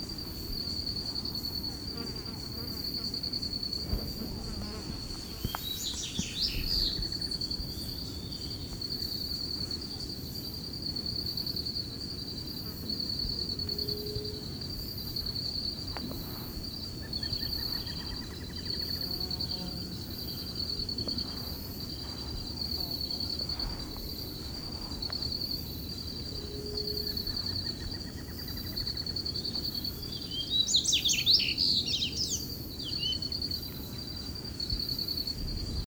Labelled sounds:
Yellow-bellied Seedeater (Sporophila nigricollis)
- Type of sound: song